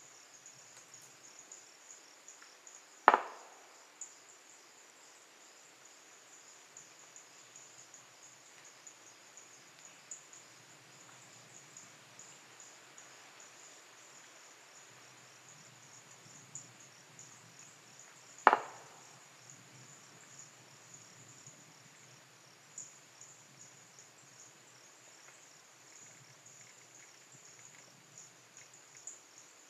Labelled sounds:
Robust Woodpecker (Campephilus robustus)
- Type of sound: drumming